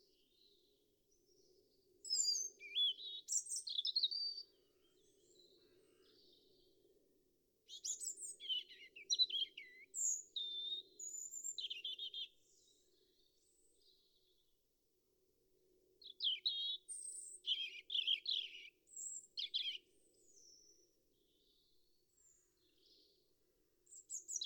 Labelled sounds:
European Robin (Erithacus rubecula)
- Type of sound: song